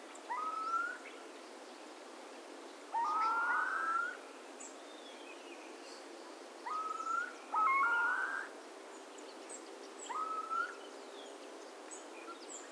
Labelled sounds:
Little Owl (Athene noctua)
- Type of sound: call